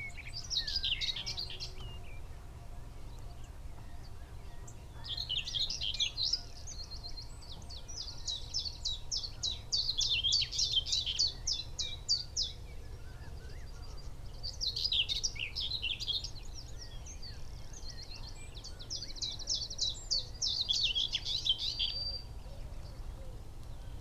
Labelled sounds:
Common Chiffchaff (Phylloscopus collybita)